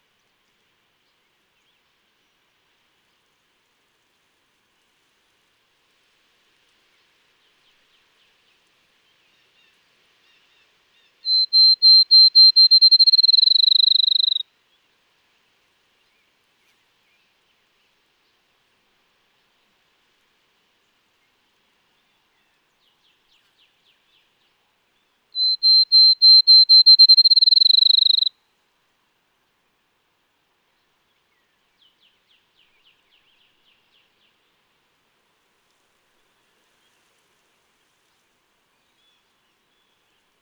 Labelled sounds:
Field Sparrow (Spizella pusilla)
- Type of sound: song